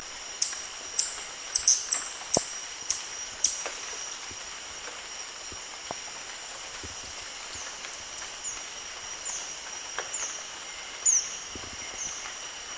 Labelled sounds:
Crimson Topaz (Topaza pella)
- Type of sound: call, flight call
- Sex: male
- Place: Regina, Rivière de la Manaré, French Guiana
- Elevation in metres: 50
- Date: 2019-04-20 08:00